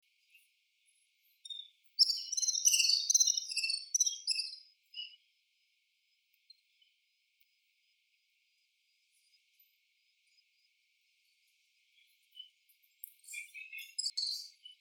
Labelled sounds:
House Swift (Apus nipalensis)
- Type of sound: call
- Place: Shenzhen, Guangdong, China
- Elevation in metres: 130
- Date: 2023-06-08 21:59